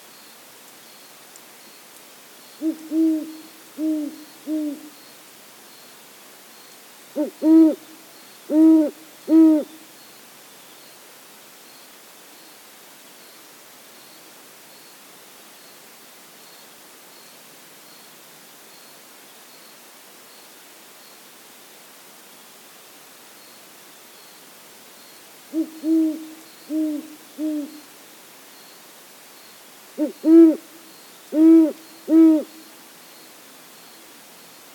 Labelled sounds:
Great Horned Owl (Bubo virginianus)
- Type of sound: song